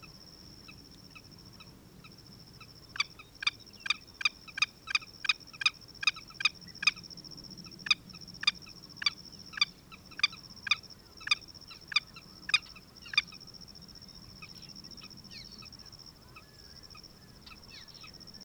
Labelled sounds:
Willet (Tringa semipalmata)